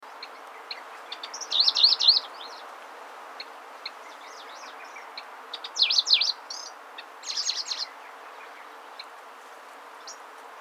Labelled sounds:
Styan's Grasshopper Warbler (Helopsaltes pleskei)
- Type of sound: song
- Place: Miyake-jima, Cape Izu, Japan
- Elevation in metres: 20
- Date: 2013-06-18 08:35
- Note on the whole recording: Same individual as on XC155841. Dense wind-swept bamboo thicket with scattered bushes